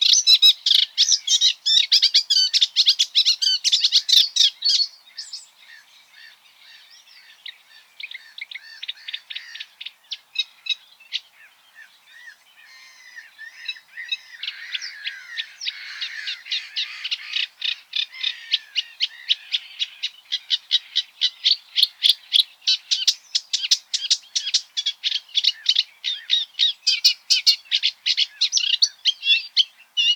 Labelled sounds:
Eurasian Reed Warbler (Acrocephalus scirpaceus)
- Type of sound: song